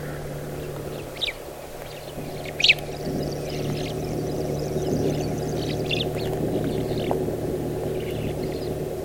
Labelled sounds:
Bimaculated Lark (Melanocorypha bimaculata)
- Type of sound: call
- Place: Desert National Park, Thar Desert, near Jaisalmer, Rajasthan, India
- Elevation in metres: 170
- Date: 2016-01-14 07:00